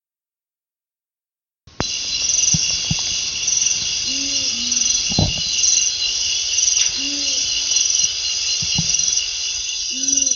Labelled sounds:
Rufous Fishing Owl (Scotopelia ussheri)
- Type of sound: call
- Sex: female, male
- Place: Bangolo, Dix-Huit Montagnes; SW corner of Mt Peko National Park, Ivory Coast
- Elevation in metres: 280
- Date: 2001-02-24 19:00